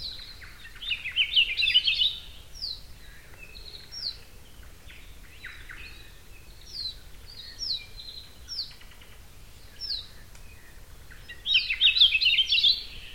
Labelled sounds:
Hawaii Akepa (Loxops coccineus)